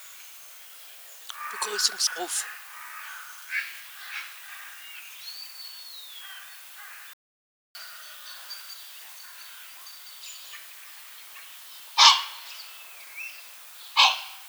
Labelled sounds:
Grey Heron (Ardea cinerea)
- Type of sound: call